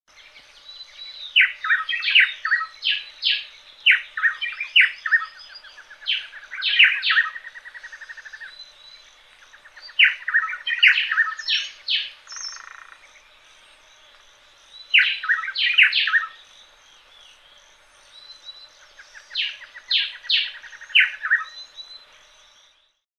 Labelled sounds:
Rosy Thrush-tanager (Rhodinocichla rosea)
- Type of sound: song
- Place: Morrocoy NP, Falcon, Venezuela
- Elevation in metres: 0
- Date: 1997-02-02 06:00
- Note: ID certainty 100%. (Archiv. tape 52 side B track 19 seq. D)